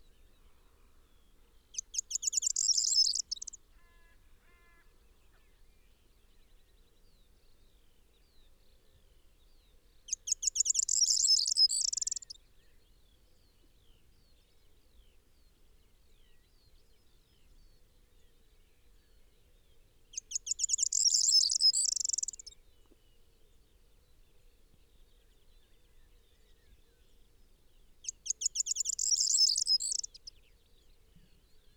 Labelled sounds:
Corn Bunting (Emberiza calandra)
- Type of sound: song